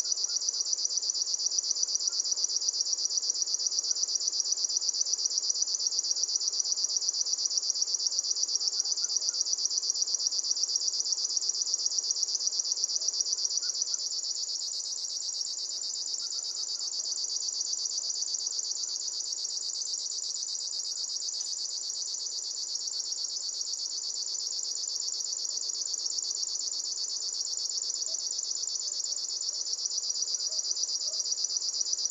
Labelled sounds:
River Warbler (Locustella fluviatilis)
- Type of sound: song